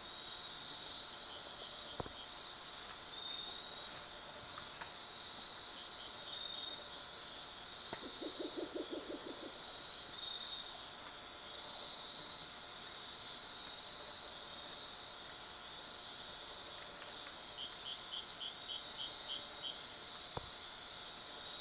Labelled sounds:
Spectacled Owl (Pulsatrix perspicillata)
- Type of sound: song